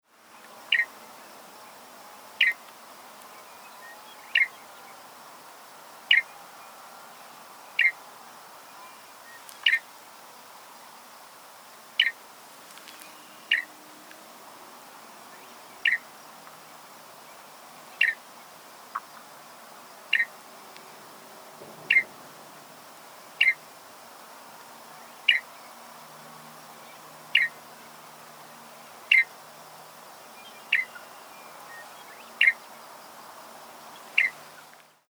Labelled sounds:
Western Meadowlark (Sturnella neglecta)
- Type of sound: call
- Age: adult
- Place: Clayton, Contra Costa County, California, United States
- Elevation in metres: 260
- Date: 2022-04-01 13:30
- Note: Calling from top of oak. Second bird in grass about 500 downhill, which later was seen carrying food. HIgh pass filter and normalized